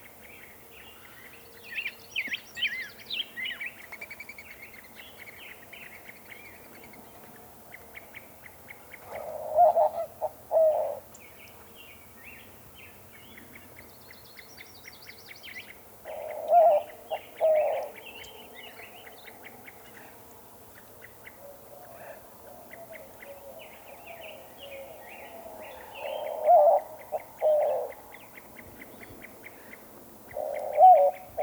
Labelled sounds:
White-winged Dove (Zenaida asiatica)
- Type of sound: song